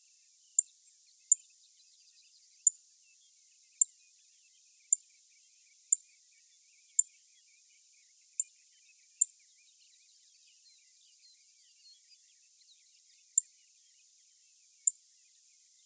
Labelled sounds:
Sagebrush Sparrow (Artemisiospiza nevadensis)
- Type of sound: call